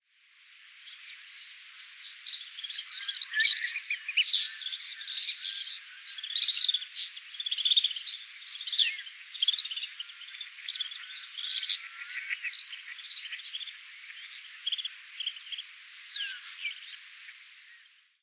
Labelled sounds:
Snow Bunting (Plectrophenax nivalis)
- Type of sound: call
- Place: Helmsand, Elpersbuettel, Dithmarschen, Germany
- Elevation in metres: 0
- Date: 2012-11-19 15:32
- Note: Sound was trapped at the shore of the wadden sea, birds not seen. XC-Members convinced me that this comes from a flock of snow buntings, which I saw in the near that day